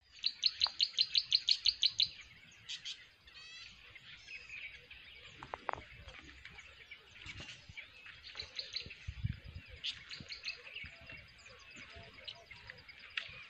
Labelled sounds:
Tawny-flanked Prinia (Prinia subflava)
- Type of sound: call
- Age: adult
- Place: Mandegee farm, oloitoktok, Kenya
- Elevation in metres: 1500
- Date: 2021-05-15 8:32
- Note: two call types from birds on a fence